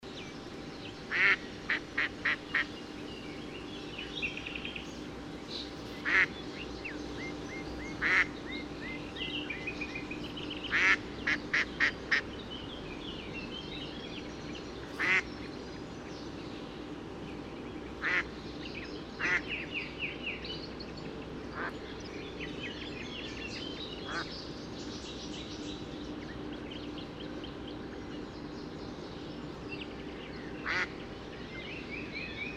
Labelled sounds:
Mallard (Anas platyrhynchos)
- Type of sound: call
- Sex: female
- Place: El Baix Llobregat (near Esparreguera), Barcelona, Catalunya, Spain
- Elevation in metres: 80
- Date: 2017-05-25 13:30